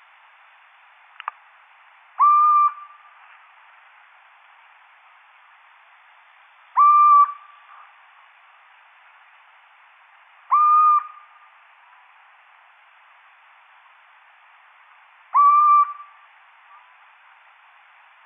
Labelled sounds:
Little Owl (Athene noctua)
- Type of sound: call